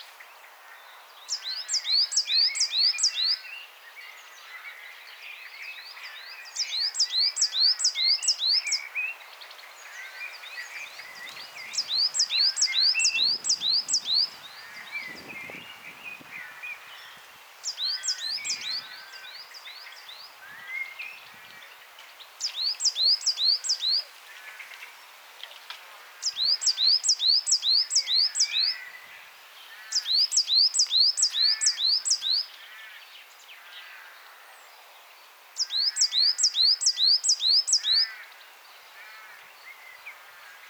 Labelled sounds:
Coal Tit (Periparus ater)
- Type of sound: song